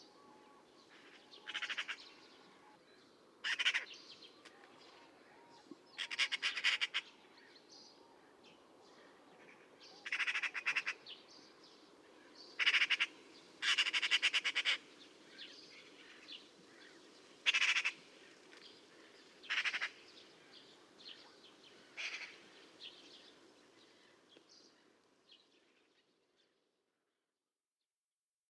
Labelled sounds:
Eurasian Magpie (Pica pica)
- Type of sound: call